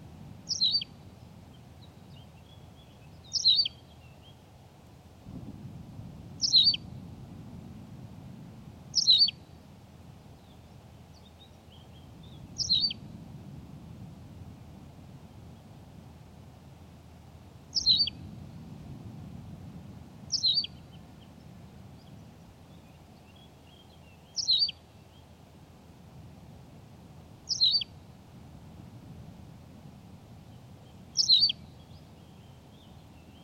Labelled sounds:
Tawny Pipit (Anthus campestris)
- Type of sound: song